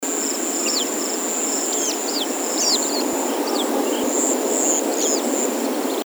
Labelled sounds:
Red-throated Pipit (Anthus cervinus)
- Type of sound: call, flight call
- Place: Ang Trapeang Thmaw, Cambodia
- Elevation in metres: 20
- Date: 2013-03-14 07:10